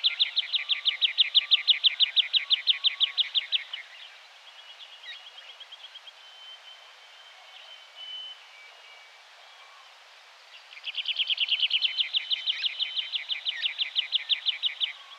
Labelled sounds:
White-winged Triller (Lalage tricolor)
- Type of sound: song